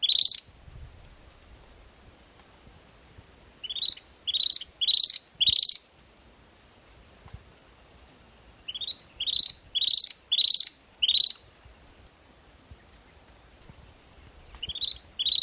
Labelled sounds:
Mouse-colored Thistletail (Asthenes griseomurina)
- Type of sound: alarm call